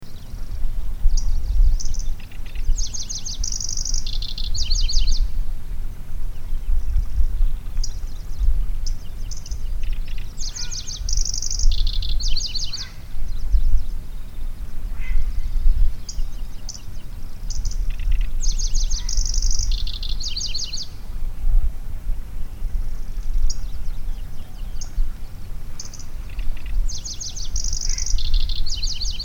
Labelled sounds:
Pallas's Grasshopper Warbler (Helopsaltes certhiola)
- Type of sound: song
- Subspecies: certhiola
- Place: Honghe National Nature Reserve, Heilongjiang, China
- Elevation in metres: 90
- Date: 2012-07-01 04:00